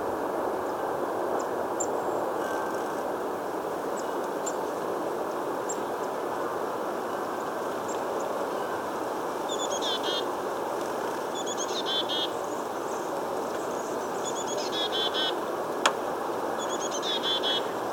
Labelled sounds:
Black-capped Chickadee (Poecile atricapillus)
- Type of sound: call